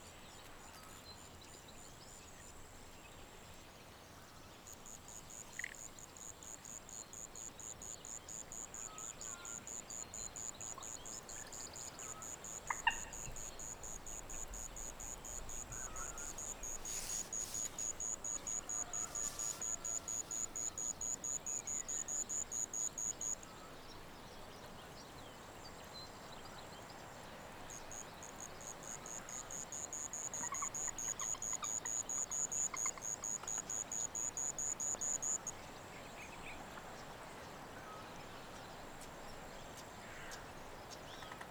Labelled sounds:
Reed Cricket (Natula averni)
- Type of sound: calling song